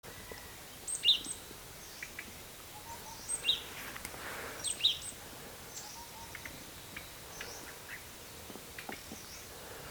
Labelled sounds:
Japanese Tit (Parus minor)
- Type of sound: call
- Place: Tatkon, Yamethin, Naypyidaw Union Territory, Myanmar
- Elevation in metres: 440
- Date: 2015-10-28 09:00